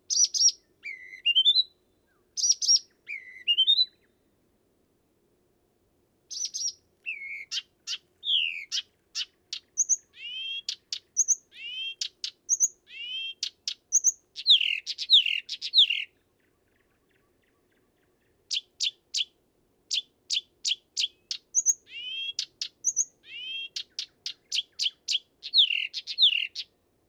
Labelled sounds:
Blyth's Reed Warbler (Acrocephalus dumetorum)
- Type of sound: song